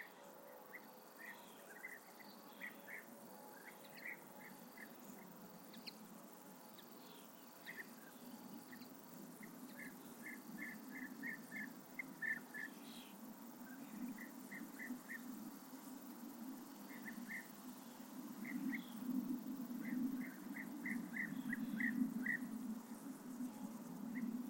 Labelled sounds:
European Bee-eater (Merops apiaster)
- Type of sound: call